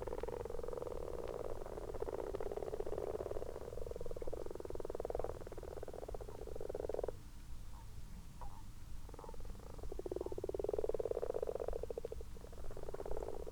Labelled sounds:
Common Frog (Rana temporaria)
- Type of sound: advertisement call